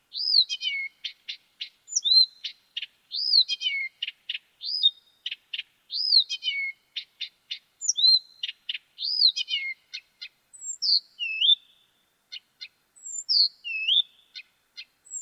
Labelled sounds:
Blyth's Reed Warbler (Acrocephalus dumetorum)
- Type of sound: song